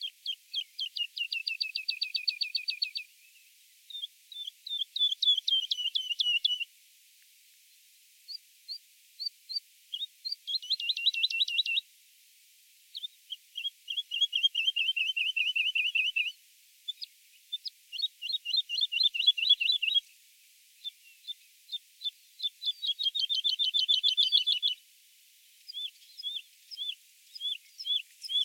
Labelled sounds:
Woodlark (Lullula arborea)
- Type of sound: song